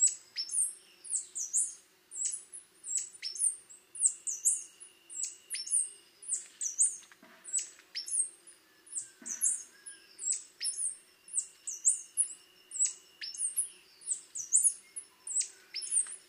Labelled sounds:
Perija Brushfinch (Arremon perijanus)
- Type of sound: song